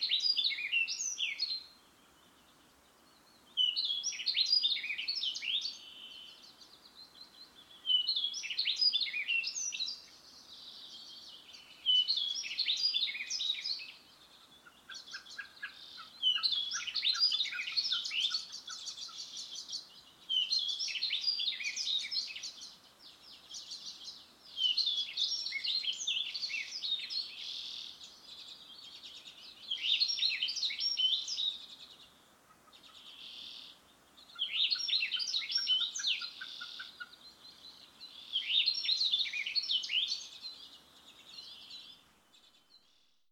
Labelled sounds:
Rustic Bunting (Emberiza rustica)